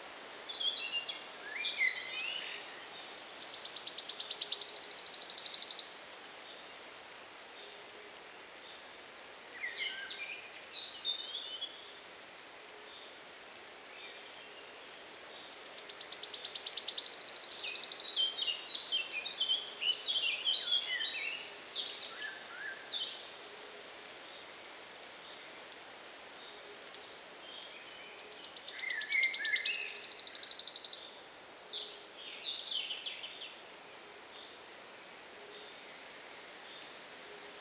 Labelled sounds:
Wood Warbler (Phylloscopus sibilatrix)
- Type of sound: song